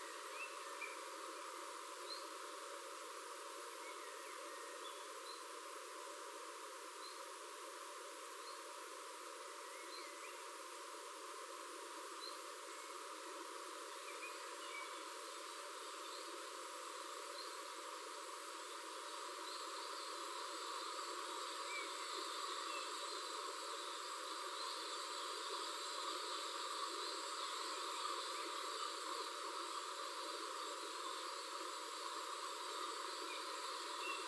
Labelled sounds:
Common Chiffchaff (Phylloscopus collybita)
- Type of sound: call